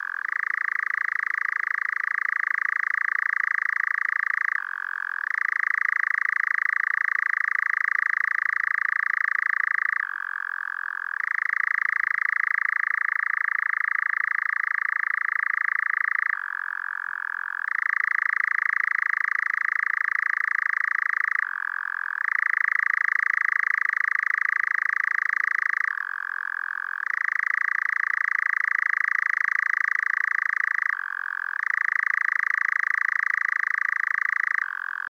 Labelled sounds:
European Nightjar (Caprimulgus europaeus)
- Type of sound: Song